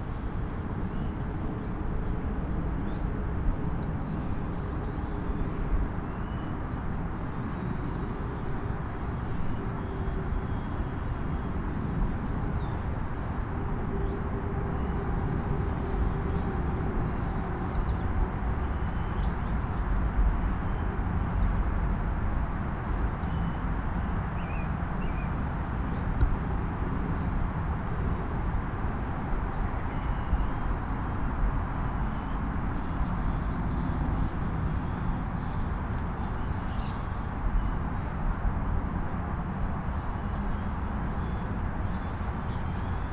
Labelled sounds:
Anaxipha exigua
- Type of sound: calling song